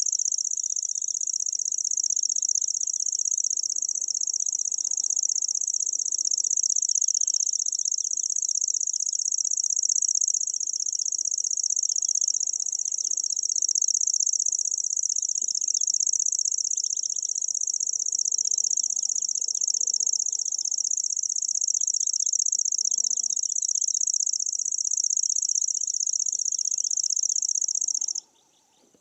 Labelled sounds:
Lanceolated Warbler (Locustella lanceolata)
- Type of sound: song